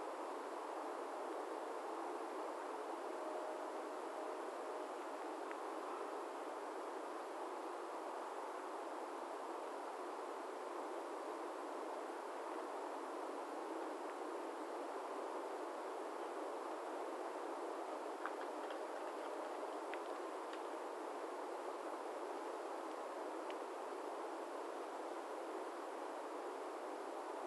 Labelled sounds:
Tawny Owl (Strix aluco)
- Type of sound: call